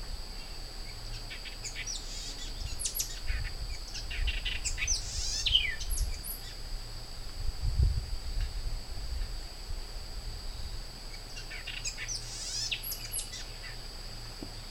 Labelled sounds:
House Wren (Troglodytes aedon)
- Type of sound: song